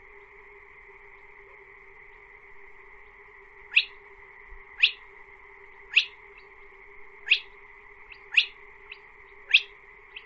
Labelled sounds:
Spotted Crake (Porzana porzana)
- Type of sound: song